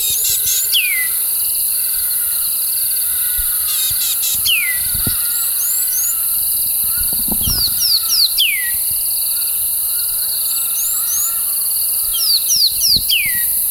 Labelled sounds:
Rattling Cisticola (Cisticola chiniana)
- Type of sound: call